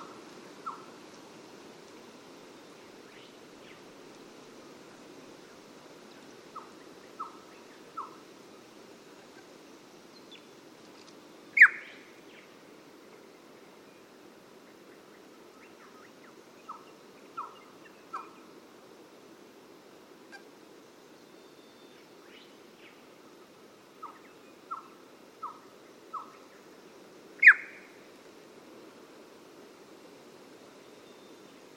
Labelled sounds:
Yellow-throated Honeyeater (Nesoptilotis flavicollis)
- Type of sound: Call